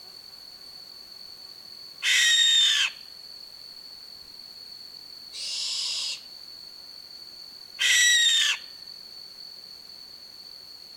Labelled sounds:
Eastern Barn Owl (Tyto javanica)